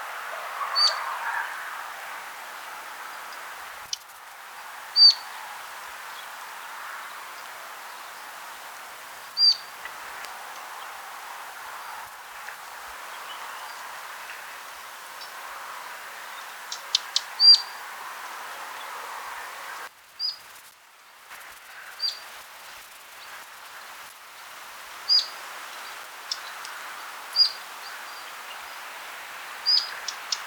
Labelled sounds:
Collared Flycatcher (Ficedula albicollis)
- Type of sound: call